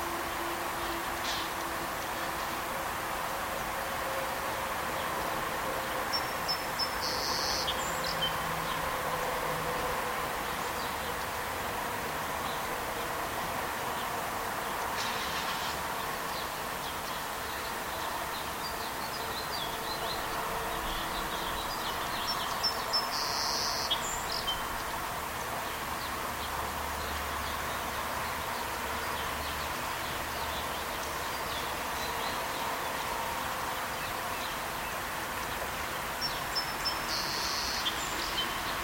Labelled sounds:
Song Sparrow (Melospiza melodia)
- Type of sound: song